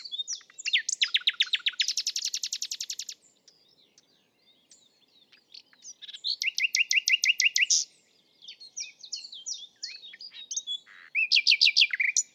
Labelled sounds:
Common Nightingale (Luscinia megarhynchos)
- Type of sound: song